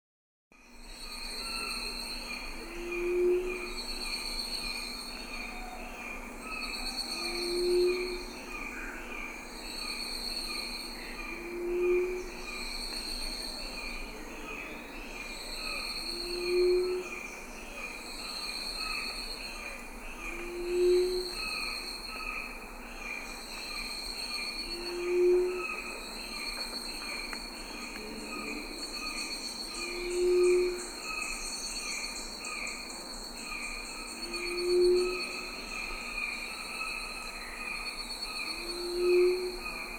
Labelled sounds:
Chiriqui Quail-Dove (Zentrygon chiriquensis)
- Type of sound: song
- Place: Puntarenas, Costa Rica
- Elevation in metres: 1400
- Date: 2013-05-30 15:35